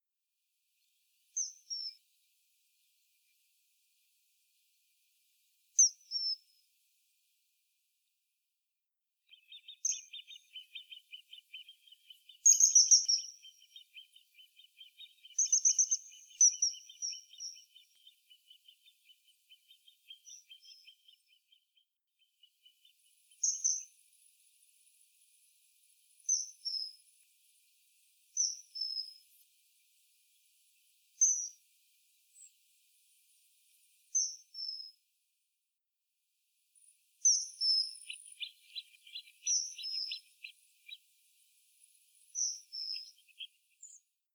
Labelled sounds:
Common Kingfisher (Alcedo atthis)
- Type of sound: call, flight call
- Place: Braize, Allier, Auvergne, France
- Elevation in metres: 240
- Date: 2015-07-16 21:20